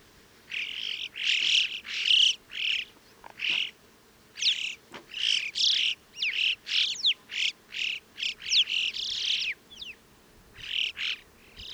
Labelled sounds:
Alpine Chough (Pyrrhocorax graculus)
- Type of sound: call